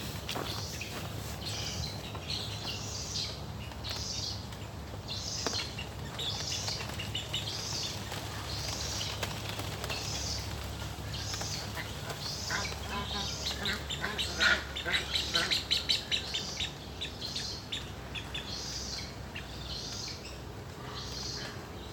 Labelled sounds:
Australian White Ibis (Threskiornis molucca)
- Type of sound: begging call, call
- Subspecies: molucca
- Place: Royal Botanic Garden Sydney (near Sydney), Council of the City of Sydney, New South Wales, Australia
- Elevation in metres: 10
- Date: 2022-03-27 07:39